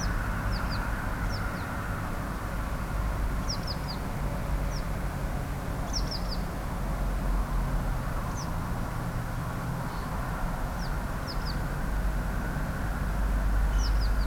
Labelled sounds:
Western Yellow Wagtail (Motacilla flava)